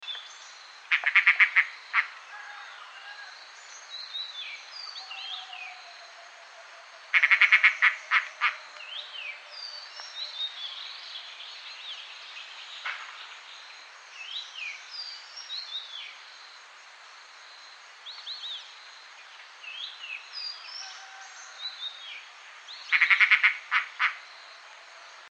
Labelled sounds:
Broad-billed Roller (Eurystomus glaucurus)
- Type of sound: call
- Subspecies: glaucurus
- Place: Ampijoroa Station, Ankarafonsika NP, Mahajanga Prov., Madagascar
- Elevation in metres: 120
- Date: 2010-11-21 7:33